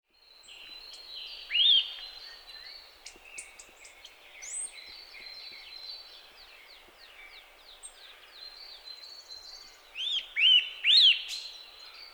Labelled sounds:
Eurasian Nuthatch (Sitta europaea)
- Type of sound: call, song?
- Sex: female
- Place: Gmina Dzierzgowo (near Szumsk), mławski, mazowieckie, Poland
- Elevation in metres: 170
- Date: 2016-04-26 08:30